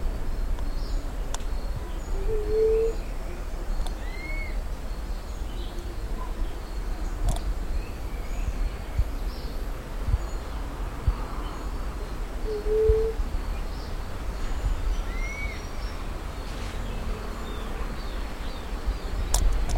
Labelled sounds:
White-tipped Dove (Leptotila verreauxi)
- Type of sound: song